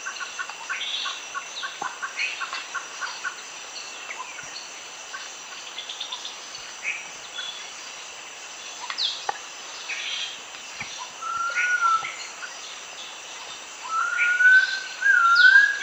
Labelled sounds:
Finsch's Rufous Thrush (Stizorhina finschi)
- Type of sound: song